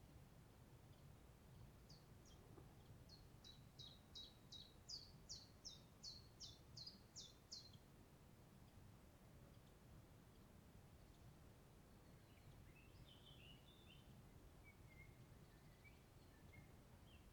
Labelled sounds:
Common Chiffchaff (Phylloscopus collybita)